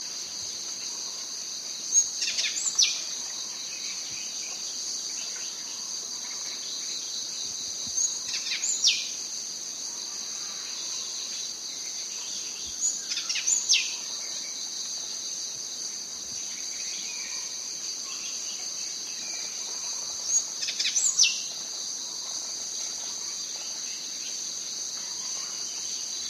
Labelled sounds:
White-bellied Bush Chat (Saxicola gutturalis)
- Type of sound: song
- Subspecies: gutturalis
- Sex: male
- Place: Lake Welenas, Welalahu, Manufahi, East Timor
- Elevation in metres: 40
- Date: 2005-06-12 18:30